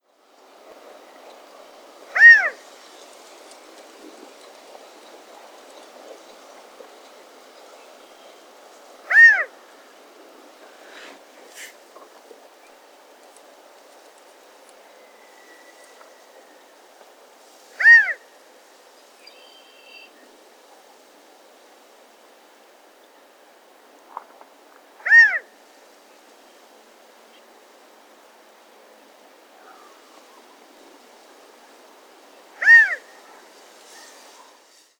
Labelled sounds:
California Quail (Callipepla californica)
- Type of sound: call
- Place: Farmington Bay, Davis County, Utah, United States
- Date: 2011-06-28 11:22
- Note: Natural intervals. Introduced (not native) at this location